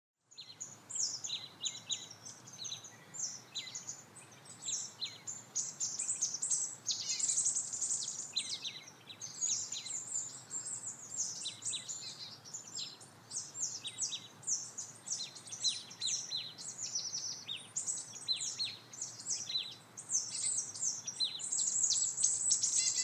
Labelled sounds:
Marsh Tit (Poecile palustris)
- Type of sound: call
- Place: Sweden Gamla Uppsala, Uppland, Sweden
- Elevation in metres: 50
- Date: 2011-09-03 10:45